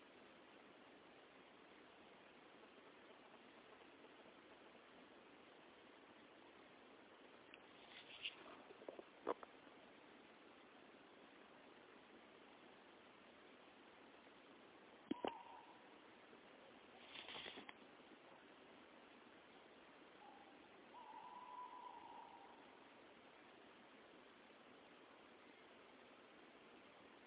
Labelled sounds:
Tawny Owl (Strix aluco)
- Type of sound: call